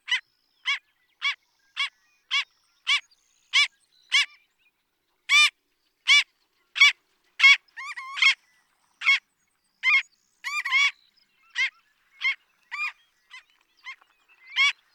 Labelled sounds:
Marbled Godwit (Limosa fedoa)
- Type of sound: call